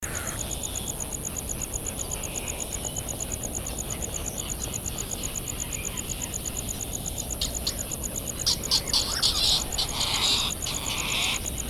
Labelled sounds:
Bonin Petrel (Pterodroma hypoleuca)
- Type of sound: call, flight call, song
- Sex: female, male
- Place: Sand Island Midway Atoll, United States
- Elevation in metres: 10
- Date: 2012-03-13 21:30
- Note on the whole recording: Bonin petrel soundscape ... open mic ... plus cricket ... one of five